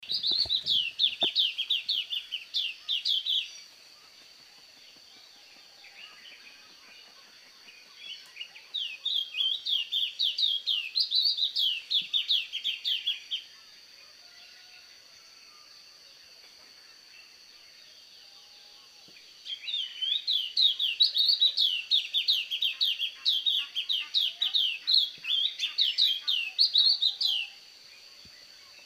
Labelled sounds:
Northern Yellow White-eye (Zosterops senegalensis)
- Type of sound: song?
- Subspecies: stuhlmanni
- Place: Lagoon Ressort, Busoke Peninsula, East Mengo District, Uganda
- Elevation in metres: 1135
- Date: 2010-06-17 6:42